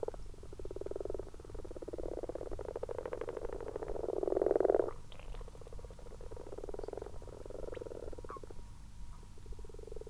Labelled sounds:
Common Frog (Rana temporaria)
- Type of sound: advertisement call